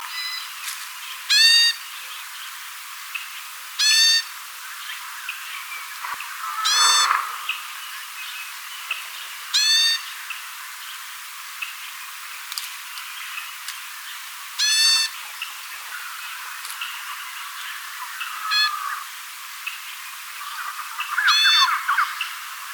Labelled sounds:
Grey-backed Camaroptera (Camaroptera brevicaudata)
- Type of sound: call
- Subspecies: brevicaudata
- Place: Bouna, Savanes, Ivory Coast
- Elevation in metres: 200
- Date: 2018-01-23 06:30
- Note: typical nasal calls